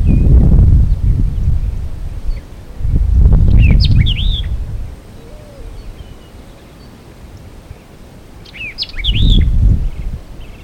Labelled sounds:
White-eyed Vireo (Vireo griseus)
- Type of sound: song